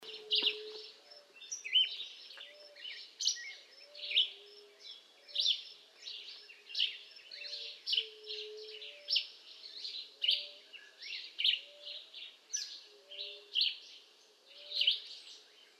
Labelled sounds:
Yellow-green Vireo (Vireo flavoviridis)
- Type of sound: song
- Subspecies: hypoleucus
- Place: Arroyo La Aduana, Álamos, Sonora, Mexico
- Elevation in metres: 500
- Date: 2018-07-23 06:57